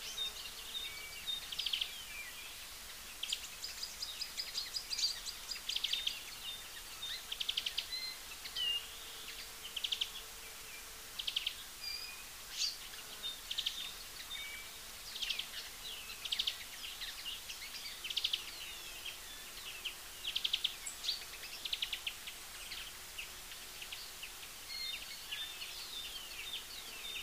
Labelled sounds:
Common Linnet (Linaria cannabina)